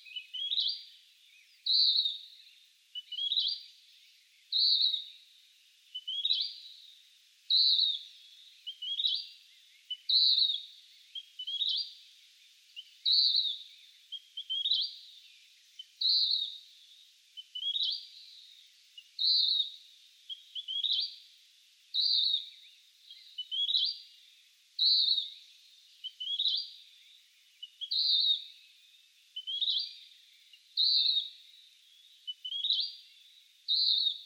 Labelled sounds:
Western Wood Pewee (Contopus sordidulus)
- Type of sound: dawn song